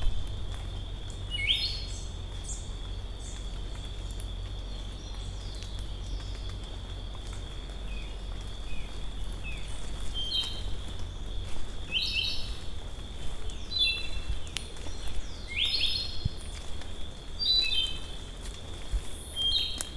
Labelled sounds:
Andean Solitaire (Myadestes ralloides)
- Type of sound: song